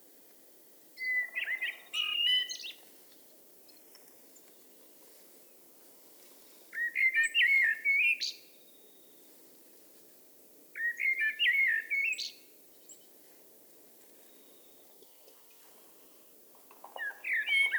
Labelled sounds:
Common Blackbird (Turdus merula)
- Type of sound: song